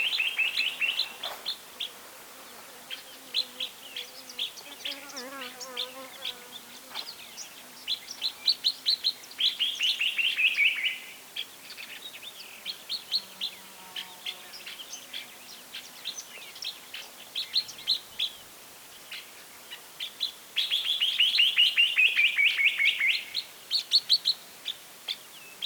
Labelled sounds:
Eastern Rock Nuthatch (Sitta tephronota)